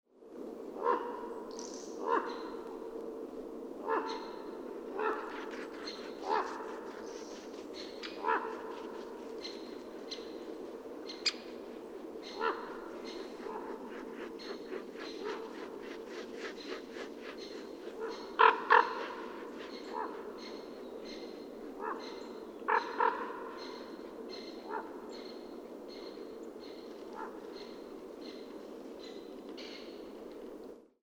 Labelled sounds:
Northern Raven (Corvus corax)
- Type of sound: call, flight call
- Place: KPN, Poland
- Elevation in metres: 70
- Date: 2019-12-16 12:30